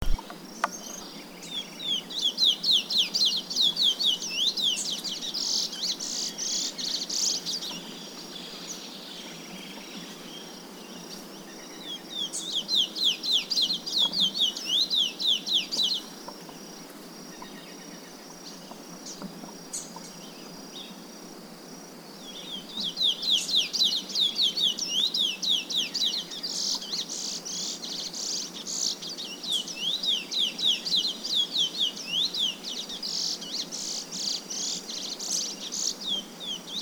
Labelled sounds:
Chestnut-bellied Seed Finch (Sporophila angolensis)
- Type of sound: song
- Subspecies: angolensis
- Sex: male
- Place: Belmonte, Bahia, Brazil
- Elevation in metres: 20
- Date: 2014-08-27 07:00
- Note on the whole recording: FCF01283 - Fonoteca Casa da Floresta